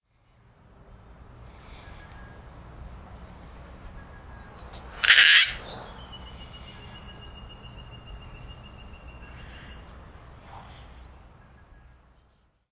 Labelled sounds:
Gang-gang Cockatoo (Callocephalon fimbriatum)
- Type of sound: call
- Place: Canberra, Australian Capital Territory, Australia
- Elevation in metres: 600
- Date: 2013-09-03 04:00